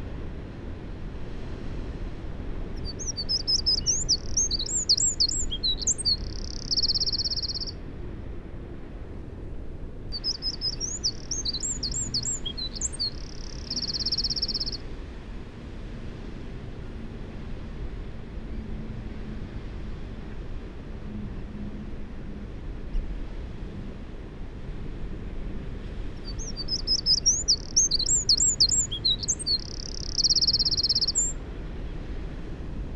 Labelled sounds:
Eurasian Wren (Troglodytes troglodytes)
- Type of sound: song